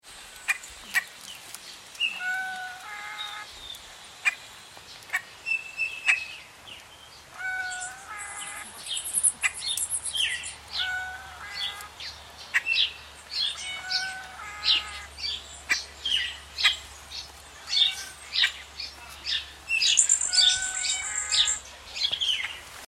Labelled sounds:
Cuban Blackbird (Ptiloxena atroviolacea)
- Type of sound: song
- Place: Bermejas, E of Playa Giron, Cienfuegos, Cuba
- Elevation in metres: 10
- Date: 2023-01-18 11:00
- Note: About 5m away in agricultural area surrounded by woodland. Kind of a quiet sub song